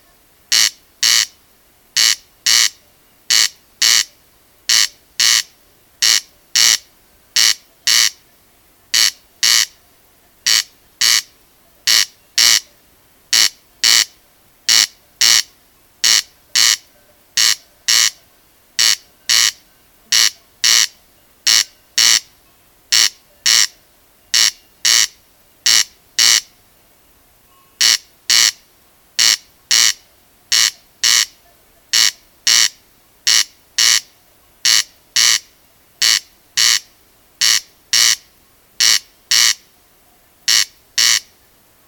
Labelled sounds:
Corn Crake (Crex crex)
- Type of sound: song